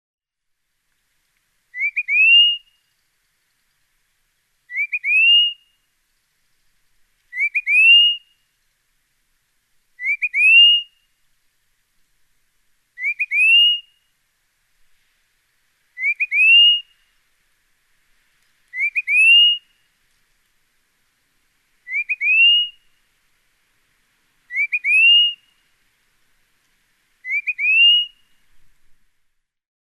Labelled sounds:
Red-shouldered Vanga (Calicalicus rufocarpalis)
- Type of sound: song
- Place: La Table, Toliara, Madagascar
- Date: 2012-10-17 16:00